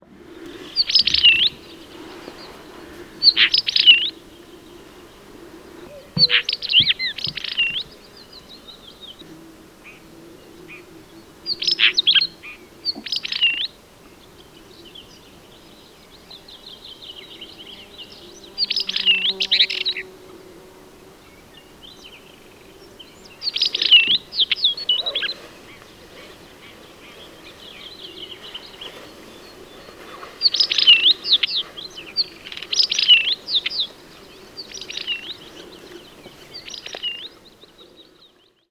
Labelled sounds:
Northern Wheatear (Oenanthe oenanthe)
- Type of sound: song
- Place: Bartjärnsbergen, Västervåla, Fagersta Municipality, Västmanlands län, Sweden
- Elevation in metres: 150
- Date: 2021-06-09 10:30